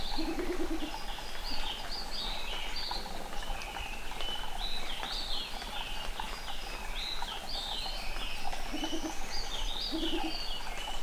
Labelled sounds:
Rufous Motmot (Baryphthengus martii)
- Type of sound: dawn song
- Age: adult
- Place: Distrito Metropolitano de Quito, Pichincha, Parroquia Nanegalito, Nueva Granada, Hacienda Los Yumbos, Ecuador
- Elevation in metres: 1600
- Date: 2023-09-23 05:48